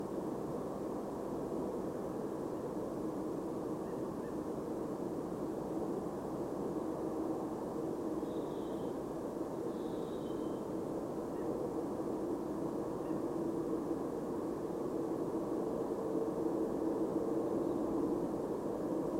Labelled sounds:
Eurasian Coot (Fulica atra)
- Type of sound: flight call, nocturnal flight call
- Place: Chesterton, Cambridge, United Kingdom
- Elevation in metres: 10
- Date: 2019-01-18 04:26
- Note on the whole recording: Long series of single kuk notes. Presumably the same bird also passed over at 0447 (27 notes) and 0554 (13 notes)